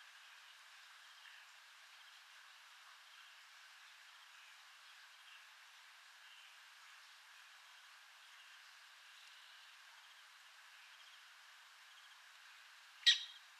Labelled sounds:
Eared Quetzal (Euptilotis neoxenus)
- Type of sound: call